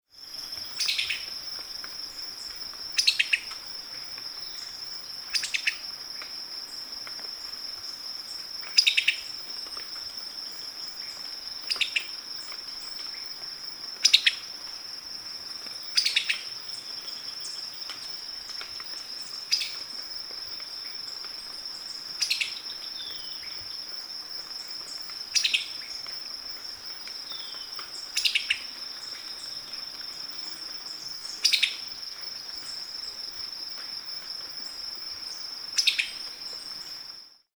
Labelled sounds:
Summer Tanager (Piranga rubra)
- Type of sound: call
- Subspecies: rubra
- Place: Wildsumaco, 5km NW Guagua Sumaco, Napo, Ecuador
- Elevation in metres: 1450
- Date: 2011-02-16 14:20